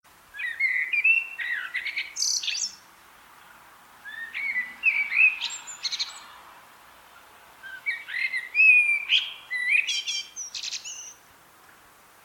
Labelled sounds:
Common Blackbird (Turdus merula)
- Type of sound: song
- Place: Rodersdorf, Dorneck, Solothurn, Switzerland
- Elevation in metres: 360
- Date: 2021-03-05 20:00